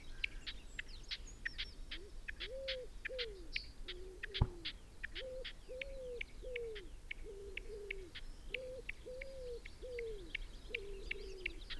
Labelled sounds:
Red-legged Partridge (Alectoris rufa)
- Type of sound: call, song
- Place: Ryedale District (near West Lutton), North Yorkshire, England, United Kingdom
- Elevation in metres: 90
- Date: 2014-06-24 07:22
- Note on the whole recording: Red-legged partridge song ... not filtered ... parabolic